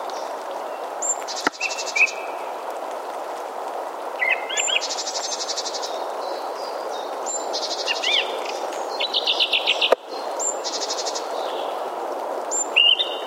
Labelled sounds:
Song Thrush (Turdus philomelos)
- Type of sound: song